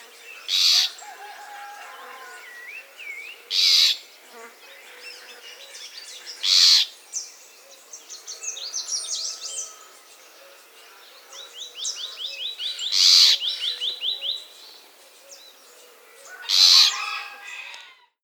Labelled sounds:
House Wren (Troglodytes aedon)
- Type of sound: call
- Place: Mana Dulce, Cundinamarca, Colombia
- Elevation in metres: 380
- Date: 2020-05-18 06:30